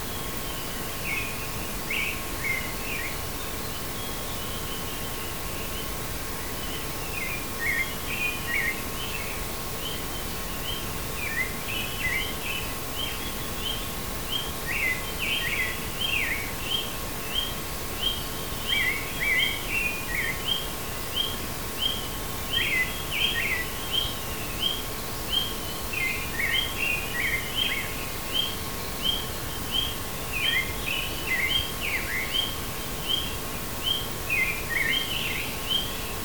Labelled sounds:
Abyssinian Thrush (Turdus abyssinicus)
- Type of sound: song